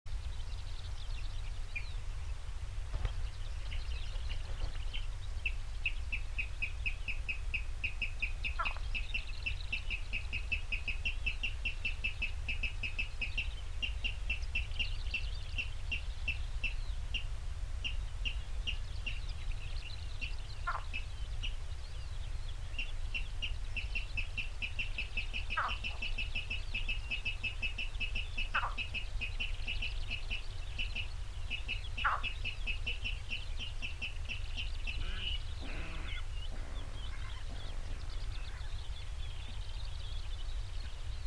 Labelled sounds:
Water Rail (Rallus aquaticus)
- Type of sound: call
- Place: el planerón, belchite, zaragoza, aragón, Spain
- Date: 2017-04-24